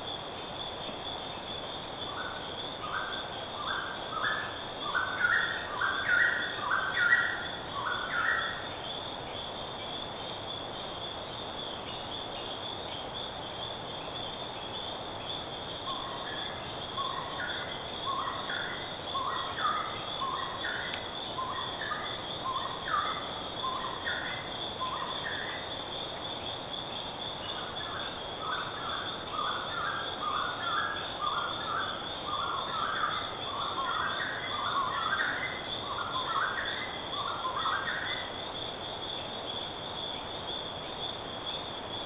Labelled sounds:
Chestnut Wood Quail (Odontophorus hyperythrus)
- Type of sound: song